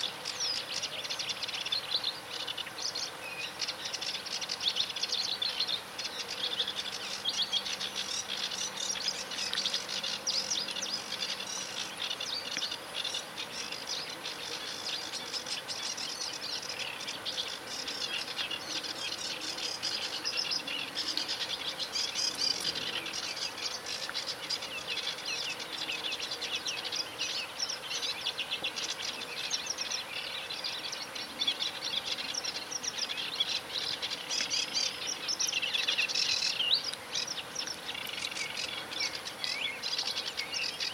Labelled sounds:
Sedge Warbler (Acrocephalus schoenobaenus)
- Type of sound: song